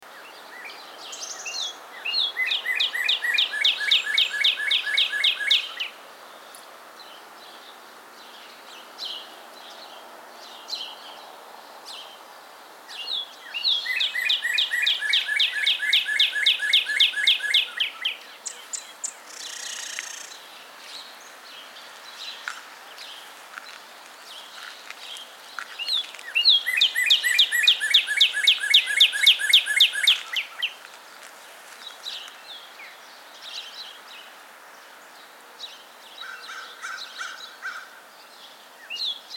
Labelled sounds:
Northern Cardinal (Cardinalis cardinalis)
- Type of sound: song
- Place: Powderhorn Park, Minneapolis, Hennepin, Minnesota, United States
- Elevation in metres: 260
- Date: 2013-02-13 08:47
- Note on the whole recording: Same pair as XC121457. Some echo at the beginning from a nearby apartment building. Recorded with internal microphone of Olympus LS-10S. Filtered low frequencies slightly for urban traffic noise, etc